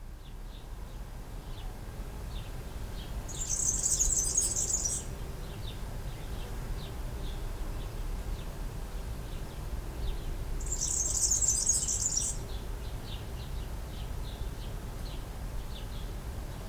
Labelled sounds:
European Serin (Serinus serinus)
- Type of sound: song
- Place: Tutegny, Gex, Ain, France
- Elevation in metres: 550
- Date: 2013-08-01 14:00
- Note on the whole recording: Male singing from birch tree in garden. Same bird as XC144186